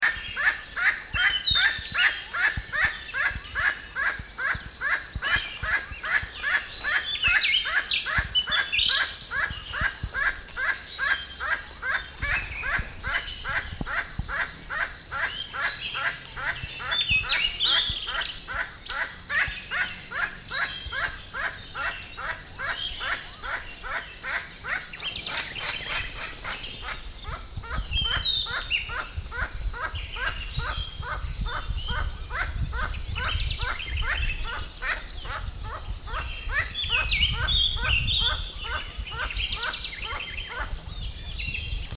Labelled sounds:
Groove-billed Toucanet (Aulacorhynchus sulcatus)
- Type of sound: call
- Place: Parque Nacional Yacambú, Lara, Venezuela
- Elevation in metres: 1600
- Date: 2011-03-26 17:57